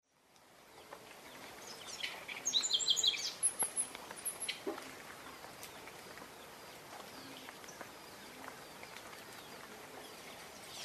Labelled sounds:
House Wren (Troglodytes aedon)
- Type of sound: song
- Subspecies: albicans
- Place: Carretera Nueva Fátima - Portachuelo, Sozoranga, Loja, Ecuador
- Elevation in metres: 1600
- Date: 2011-08-25 10:00